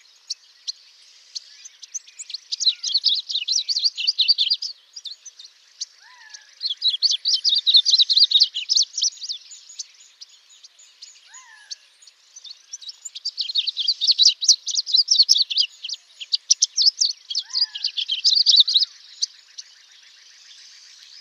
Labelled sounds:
Audubon's Warbler (Setophaga auduboni)